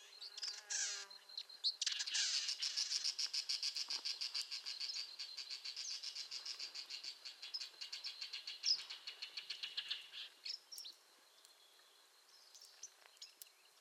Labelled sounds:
Black-capped Gnatcatcher (Polioptila nigriceps)